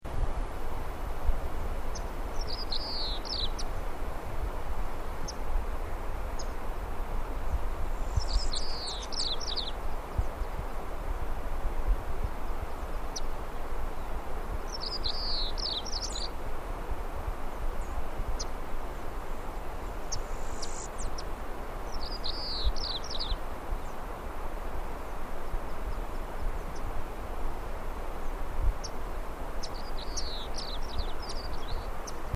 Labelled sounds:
Paramo Pipit (Anthus bogotensis)
- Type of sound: song
- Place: Runatullo (along a road to Satipo), Junin, Peru
- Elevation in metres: 3820
- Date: 2008-05-03 08:20
- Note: same bird as in XC20663